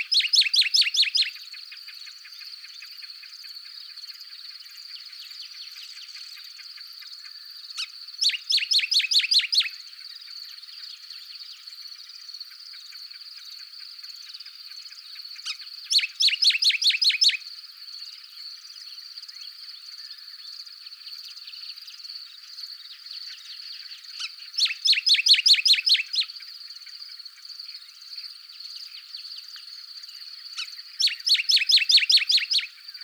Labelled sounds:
Canyon Towhee (Melozone fusca)
- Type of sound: song